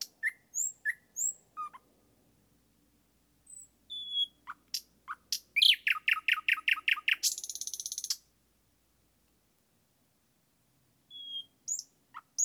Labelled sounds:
Thrush Nightingale (Luscinia luscinia)
- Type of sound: song
- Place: Neretas pagasts, Nereta Municipality, Latvia
- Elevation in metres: 100
- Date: 2018-06-10 00:20